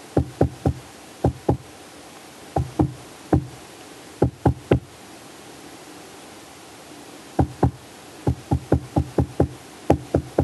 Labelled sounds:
Black Woodpecker (Dryocopus martius)
- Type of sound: drumming